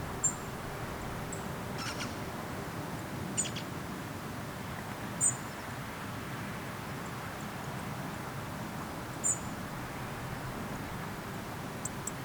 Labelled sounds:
European Robin (Erithacus rubecula)
- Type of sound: call
- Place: Gedser Odde, Gedser Point, most southern point of Scandinavia, Denmark
- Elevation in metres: 8
- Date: 2014-10-01 06:36
- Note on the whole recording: Presented are two types of call from a resting bird. The species is highly migratory in the area